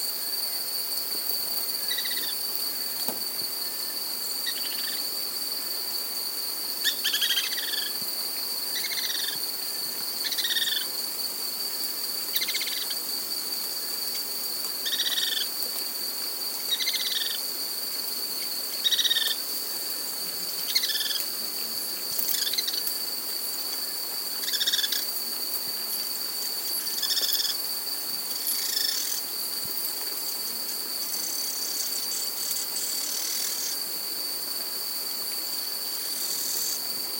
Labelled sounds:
Dark-breasted Spinetail (Synallaxis albigularis)